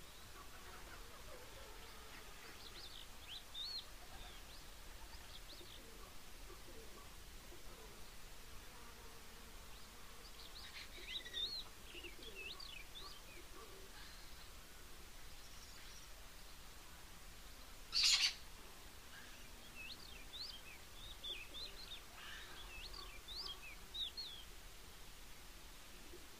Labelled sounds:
Lesser Kestrel (Falco naumanni)